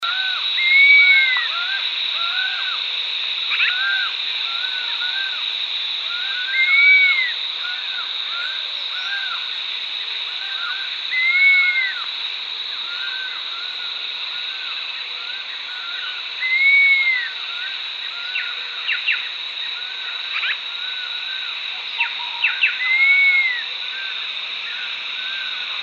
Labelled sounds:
Venezuelan Flycatcher (Myiarchus venezuelensis)
- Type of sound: call
- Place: Cerro Chichiriviche, Falcón, Venezuela
- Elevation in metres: 200
- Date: 2006-08-07 07:30